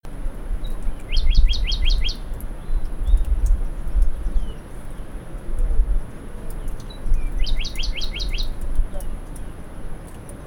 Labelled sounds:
Cinnamon Bracken Warbler (Bradypterus cinnamomeus)
- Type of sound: song
- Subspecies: mildbreadi
- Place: Rwenzori Mountains, Western Region, Uganda
- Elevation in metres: 2600
- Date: 2023-06-30 07:00